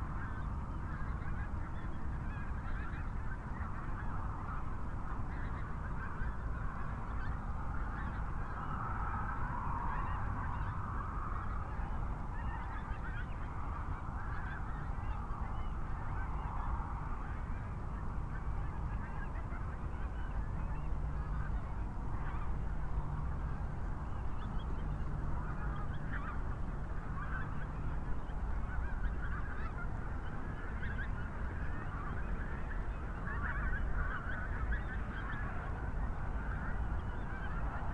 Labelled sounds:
Pink-footed Goose (Anser brachyrhynchus)